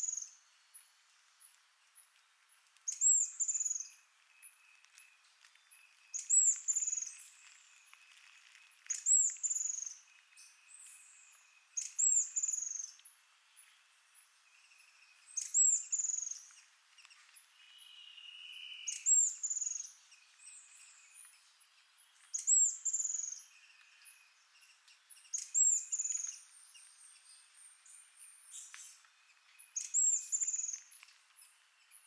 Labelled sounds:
Ashy-headed Tyrannulet (Phyllomyias cinereiceps)
- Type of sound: song